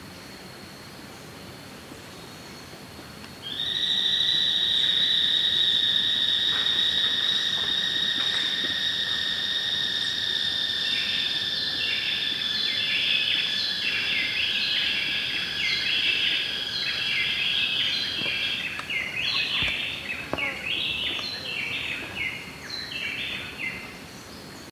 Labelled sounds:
Grey-breasted Wood Wren (Henicorhina leucophrys)
- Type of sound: song